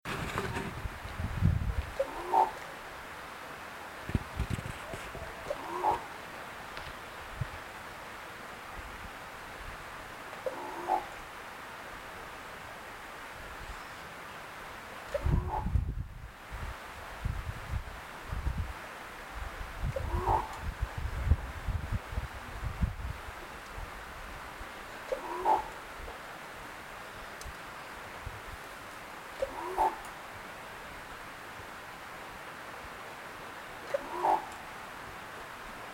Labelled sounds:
Northern Raven (Corvus corax)
- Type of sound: call
- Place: Coronado National Forest (near Green Valley), Santa Cruz County, Arizona, United States
- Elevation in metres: 1500
- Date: 2018-03-21 10:30
- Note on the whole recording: This raven was perched 30 feet up in an oak tree while repeatedly making this specific call. Everytime it called it fanned out it's tail and sort of bowed it's head. Wondered if it was a breeding type call/song